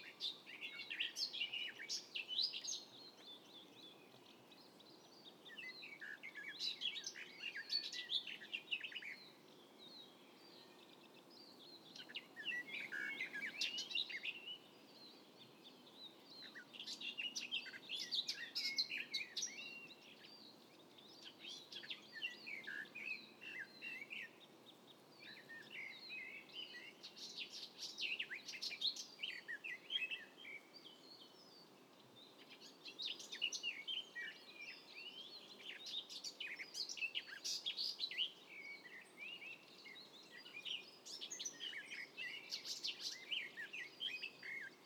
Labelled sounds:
Garden Warbler (Sylvia borin)